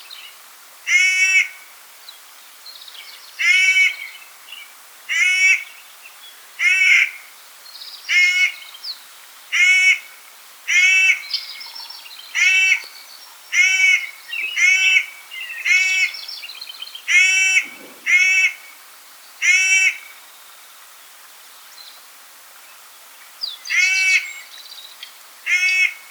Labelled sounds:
Clark's Nutcracker (Nucifraga columbiana)
- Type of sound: call
- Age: adult
- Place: Blue Lake, Lassen County, California, United States
- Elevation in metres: 1900
- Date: 2020-06-09 10:30